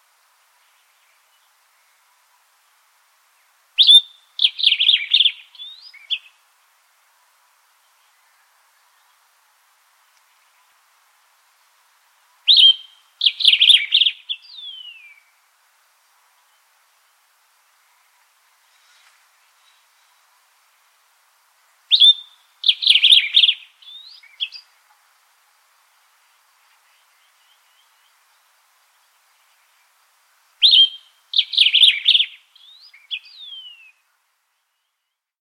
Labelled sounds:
Sombre Greenbul (Andropadus importunus)
- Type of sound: song